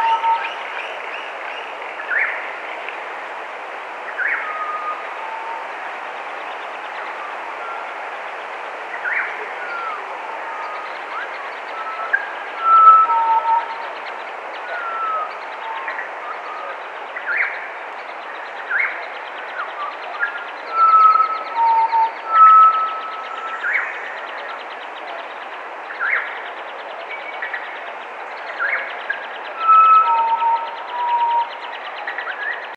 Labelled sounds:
Pied Butcherbird (Cracticus nigrogularis)
- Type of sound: song